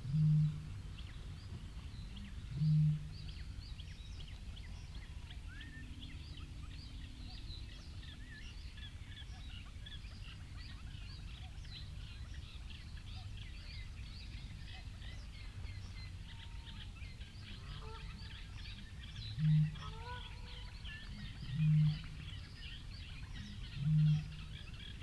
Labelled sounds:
Eurasian Bittern (Botaurus stellaris)
- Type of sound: song